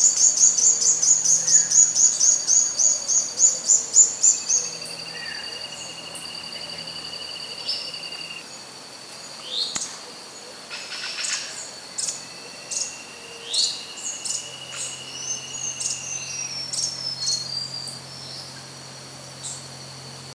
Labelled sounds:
Olive Spinetail (Cranioleuca obsoleta)